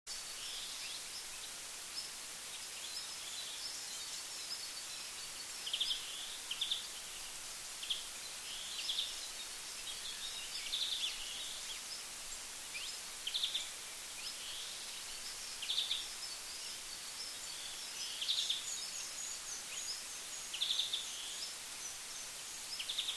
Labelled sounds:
European Greenfinch (Chloris chloris)
- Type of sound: call
- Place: arroyo algarbe, hinojos, huelva, andalucía, Spain
- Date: 2016-01-26
- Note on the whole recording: Songscape de verderón. Grabado en un bosquete de árboles hornamentales que pertenecía a un hotel rural que fracasó, y los árboles quedaron avandonados. Cerca hay un arroyo bordeado de zarzas que actúa de linde entre un olivar y un trigal